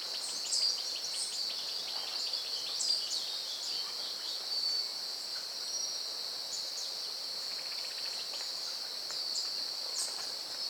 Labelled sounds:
McGregor's Cuckooshrike (Malindangia mcgregori)